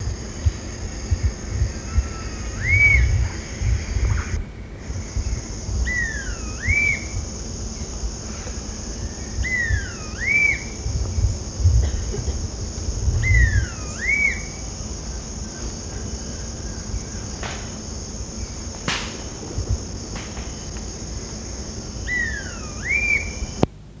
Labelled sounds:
Dusky-tailed Flatbill (Ramphotrigon fuscicauda)
- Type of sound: song
- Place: Cocha Cashu Biological Station, Manu National Park, Peru
- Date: 2001-08-25
- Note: Response to playback. Bird approached on playback. first song played back elicted following four songs. Habitat: Evergreen lowland forest, Flood plain forest. Ref: CC4A368